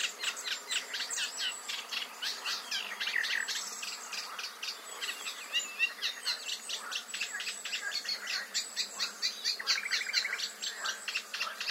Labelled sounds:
Eurasian Reed Warbler (Acrocephalus scirpaceus)
- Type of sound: song